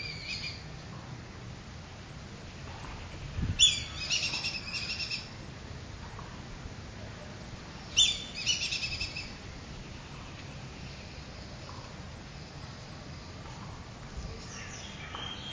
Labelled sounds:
Black Kite (Milvus migrans)
- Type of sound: call